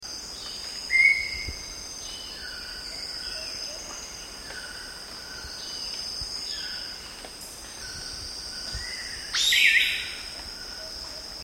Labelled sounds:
Rufous Piha (Lipaugus unirufus)
- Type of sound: call
- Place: Cerro Pirre trail, Darien Province, Panama
- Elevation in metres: 1000
- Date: 2009-06-24 9:30
- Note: Two different call types